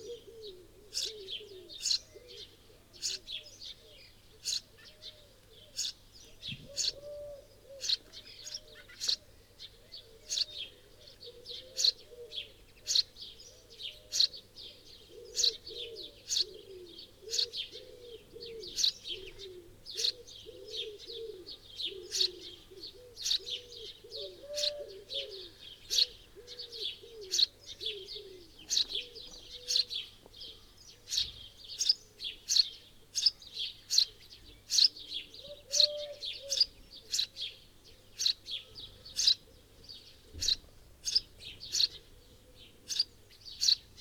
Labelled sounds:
Eurasian Tree Sparrow (Passer montanus)
- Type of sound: call